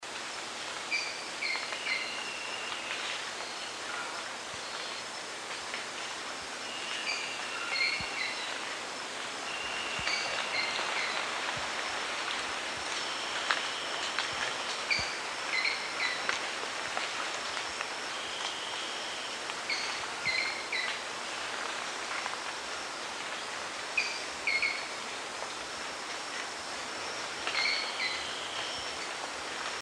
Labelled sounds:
White-bellied Tody-Tyrant (Hemitriccus griseipectus)
- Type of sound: song
- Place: Estação Ecológica de Murici, Murici, Alagoas, Brazil
- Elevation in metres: 580
- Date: 2002-10-10 05:42